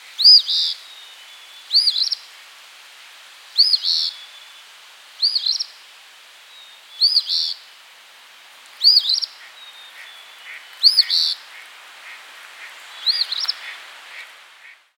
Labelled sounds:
Eastern Phoebe (Sayornis phoebe)
- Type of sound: song